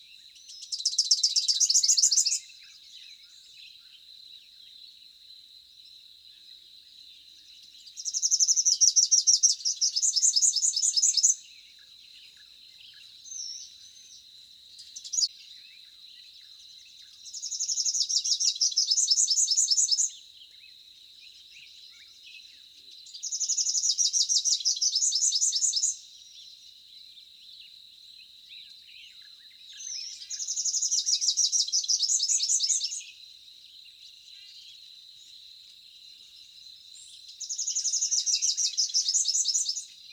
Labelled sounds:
Rufous-capped Warbler (Basileuterus rufifrons)
- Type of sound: song
- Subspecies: dugesi
- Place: MEX OAX MONTE ALBAN, Mexico
- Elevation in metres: 1800
- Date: 2022-07-05 07:46